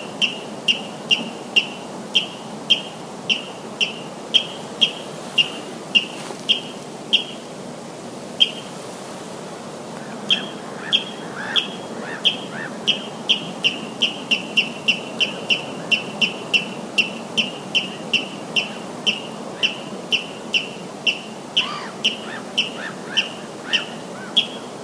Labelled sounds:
Water Rail (Rallus aquaticus)
- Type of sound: song